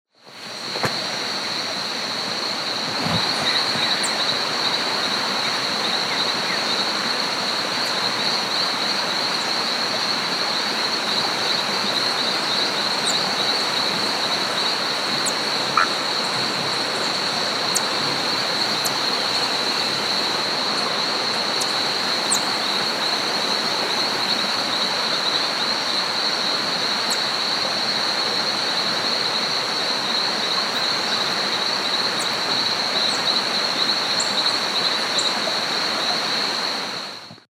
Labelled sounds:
White-necked Jacobin (Florisuga mellivora)
- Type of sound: flight call
- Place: Asa Wright Nature Centre, Trinidad & Tobago
- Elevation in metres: 280
- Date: 2019-02-19 07:30